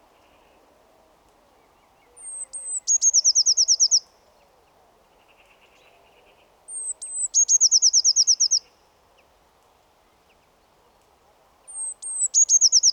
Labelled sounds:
Eurasian Blue Tit (Cyanistes caeruleus)
- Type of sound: song